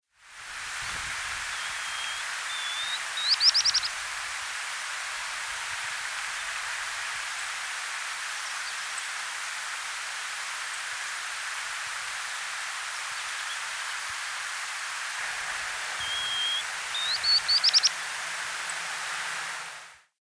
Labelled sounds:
Ochre-browed Thistletail (Asthenes coryi)
- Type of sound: song
- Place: Pico El Aguila area, Merida, Venezuela
- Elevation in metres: 4000
- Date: 2007-08-09